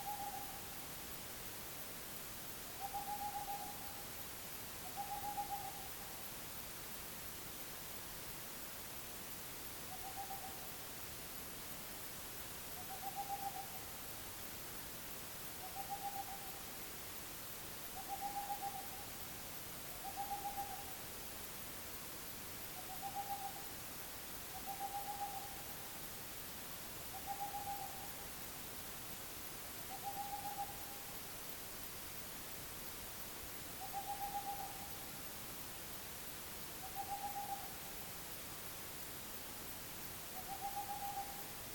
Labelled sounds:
Boreal Owl (Aegolius funereus)